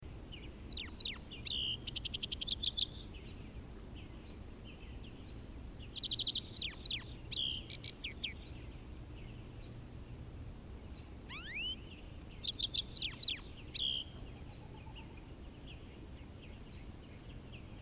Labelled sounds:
Lark Sparrow (Chondestes grammacus)
- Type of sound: song
- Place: Deer Creek Hills Preserve, Sacramento County, California, United States
- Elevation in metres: 110
- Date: 2014-03-24 06:30
- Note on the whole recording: Songs from one individual recorded pre-dawn; of interest is lack of any of the buzzes or churrs typical of this species (is this dawn song?) and the dramatically up-slurred notes which are used as introductory notes in some songs, and incorporated into the middle or at the end of a couple. This note is up-slurred through a full 2kHz and I can not recall hearing anything quite like it before from this species and can't find any examples in other XC recordings. No modification of this recording but I did swing the microphone around at one point to pick up calling COPO briefly before aiming back at the Lark Sparrow